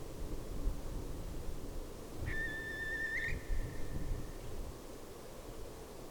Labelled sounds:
Western Barn Owl (Tyto alba)
- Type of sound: call
- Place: Tjele, Viborg Municipality, Central Denmark Region, Denmark
- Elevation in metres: 10
- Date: 2021-12-17 00:00